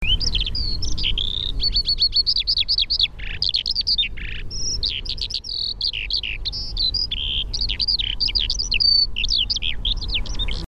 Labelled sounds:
Eurasian Skylark (Alauda arvensis)
- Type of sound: song
- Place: Petznick, Uckermark, Brandenburg, Germany
- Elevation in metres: 80
- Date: 2018-04-04 15:00